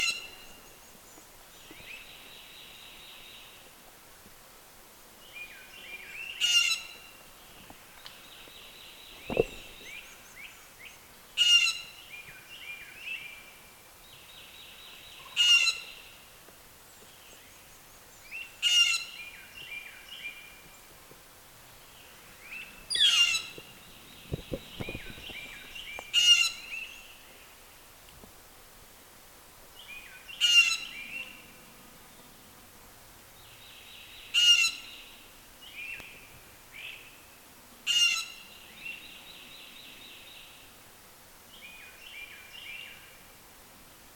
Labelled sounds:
Blue Jay (Cyanocitta cristata)
- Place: Long Pine Key, Three in one hiking trail, Everglades National Park, United States
- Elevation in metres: 0
- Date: 2023-03-29 08:30